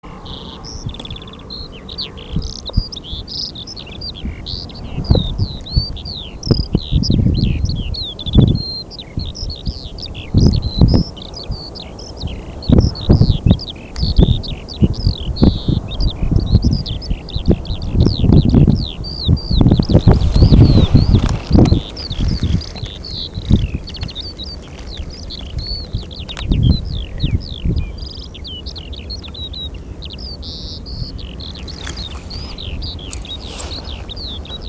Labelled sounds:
Eurasian Skylark (Alauda arvensis)
- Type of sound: song
- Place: Aleksandrovka, Saratovskiy rayon, Saratovskaya oblast', Russian Federation
- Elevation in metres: 260
- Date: 2017-04-12 06:00